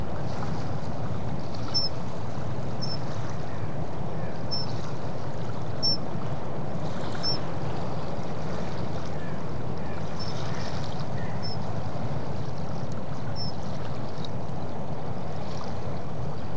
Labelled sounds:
Dunnock (Prunella modularis)
- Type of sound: call
- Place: Ballyvoge, Cork, County Cork, Ireland
- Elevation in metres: 50
- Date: 2021-10-18 08:00
- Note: Tristis-like calls